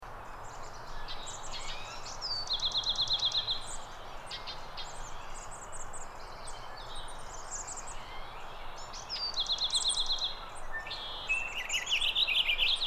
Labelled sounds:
Bewick's Wren (Thryomanes bewickii)